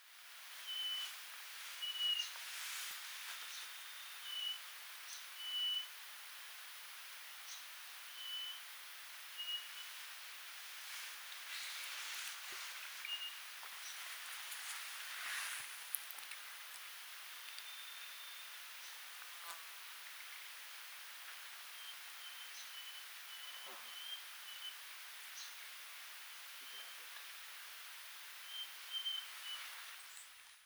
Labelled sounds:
White-starred Robin (Pogonocichla stellata)
- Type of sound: call
- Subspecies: intensa
- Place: Gatamaiyu Forest Reserve, Kiambu County, Kenya
- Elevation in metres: 2300
- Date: 2018-09-09 09:45
- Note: Call of an adult; dependent juvenile nearby. Same as XC434138